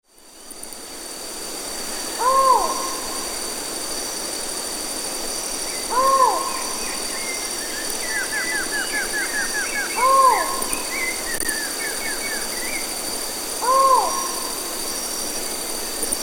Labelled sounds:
Collared Forest Falcon (Micrastur semitorquatus)
- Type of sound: song
- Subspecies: semitorquatus
- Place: Jujuy: trail to Reserva Arrayo Pantanoso, 6.4 km NW El Bananal, Argentina
- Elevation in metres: 665
- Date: 2020-01-18 06:30